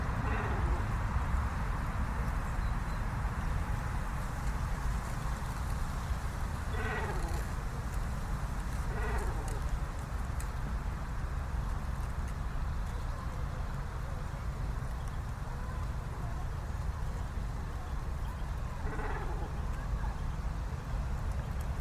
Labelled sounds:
Great Cormorant (Phalacrocorax carbo)
- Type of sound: call
- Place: Genneper Parken, Eindhoven, Noord-Brabant, Netherlands
- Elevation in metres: 20
- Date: 2021-09-22 12:49